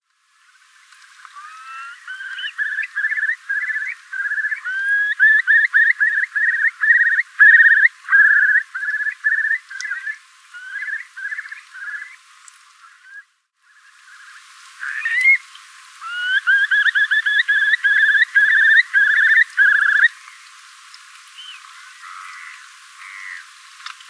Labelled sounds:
Eurasian Curlew (Numenius arquata)
- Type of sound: call, song
- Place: Helmsand, Elpersbuettel, Dithmarschen, Germany
- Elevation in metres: 0
- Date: 2012-09-13
- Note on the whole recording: in the wadden sea, At 0:40.4 sec possibly another unknown bird